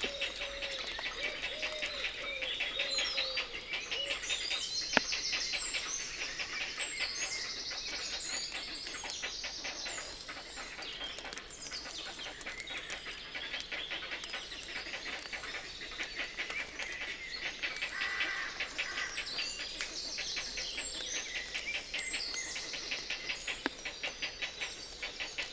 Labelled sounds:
Grey Heron (Ardea cinerea)